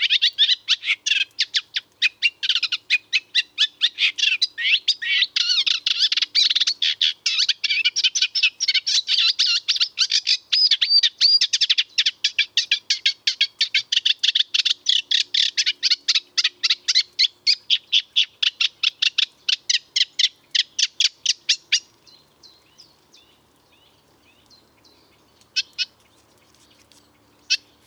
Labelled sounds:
Eurasian Reed Warbler (Acrocephalus scirpaceus)
- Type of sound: song